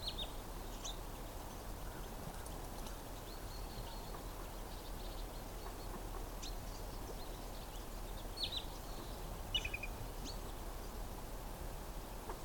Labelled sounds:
Wood Sandpiper (Tringa glareola)